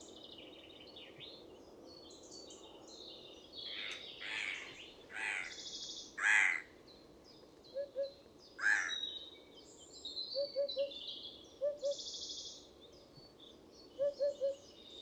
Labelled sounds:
Eurasian Hoopoe (Upupa epops)